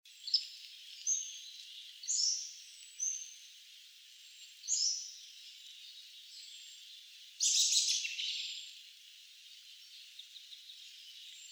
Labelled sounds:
Pacific-slope Flycatcher (Empidonax difficilis)
- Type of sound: call, song
- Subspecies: difficilis
- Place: Stewart, British Columbia, Canada
- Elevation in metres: 20
- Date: 2014-06-23 08:14